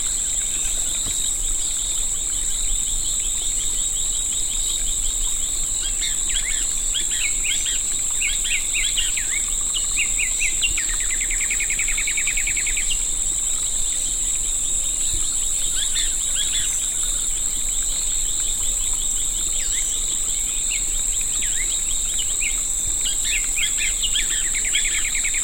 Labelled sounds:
Black-striped Sparrow (Arremonops conirostris)
- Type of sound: song